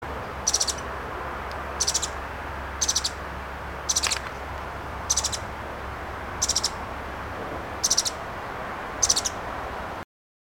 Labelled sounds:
Sharp-tailed Streamcreeper (Lochmias nematura)
- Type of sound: song
- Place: Chácara Santo Antônio, Clevelândia, Parana, Brazil
- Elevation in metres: 950
- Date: 2014-05-10 11:30